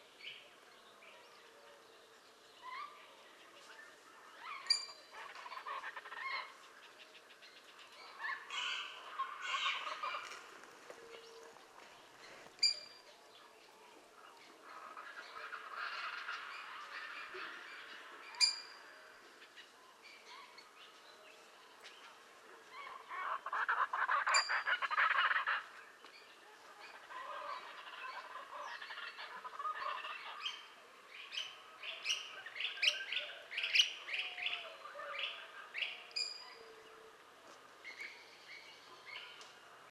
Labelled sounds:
Nutting's Flycatcher (Myiarchus nuttingi)